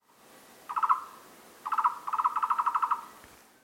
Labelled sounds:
Flame-fronted Barbet (Psilopogon armillaris)
- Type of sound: song
- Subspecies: armillaris
- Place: Gede Pangrango National Park, West Java Province, Java, Indonesia
- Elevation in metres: 1700
- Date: 2014-09-05 14:00